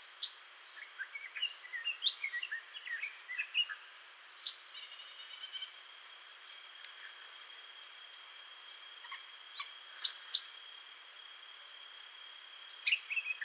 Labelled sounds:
Scott's Oriole (Icterus parisorum)
- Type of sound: subsong